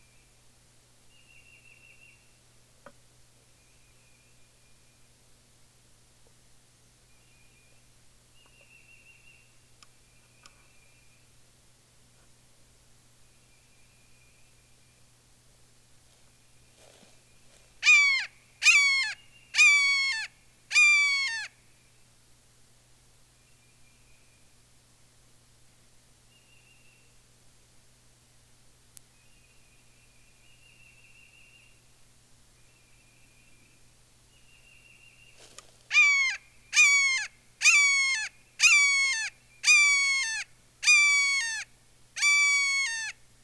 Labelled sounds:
Red-shouldered Hawk (Buteo lineatus)
- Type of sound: call